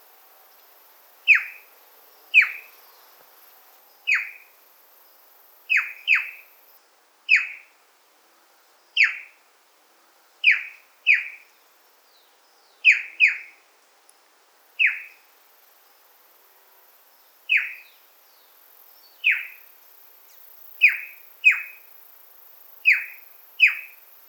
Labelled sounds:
Black-chested Jay (Cyanocorax affinis)
- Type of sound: call